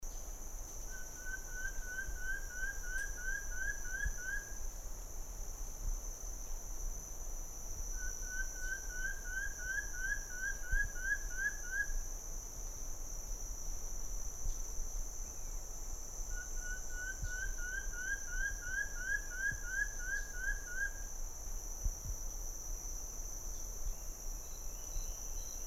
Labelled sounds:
Fulvous Antshrike (Frederickena fulva)
- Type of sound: song
- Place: Nuevo Mundo, Resguardo Indígena Jardín de la Sierra, Orito, Putumayo, Colombia
- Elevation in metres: 800
- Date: 2016-05-21 10:30